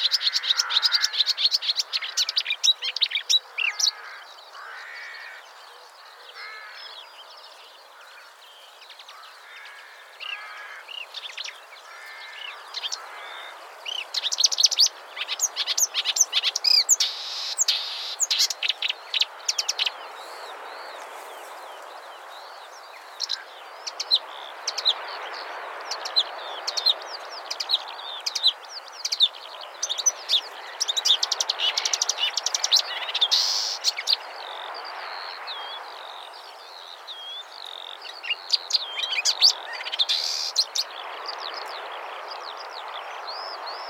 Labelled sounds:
Marsh Warbler (Acrocephalus palustris)
- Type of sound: song